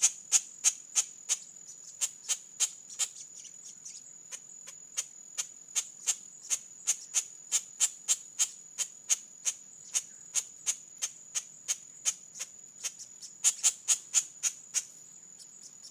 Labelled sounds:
Fiji Shrikebill (Clytorhynchus vitiensis)